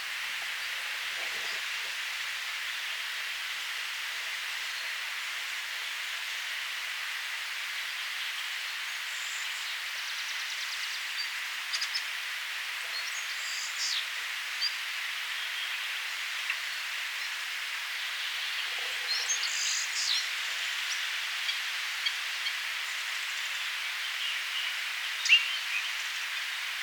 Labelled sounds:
Citril Finch (Carduelis citrinella)